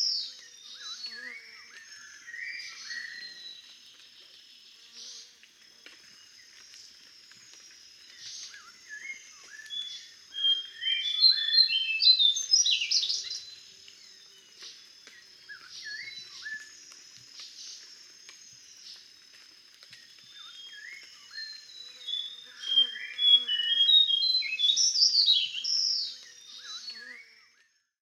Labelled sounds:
Lesser Shortwing (Brachypteryx leucophris)
- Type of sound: song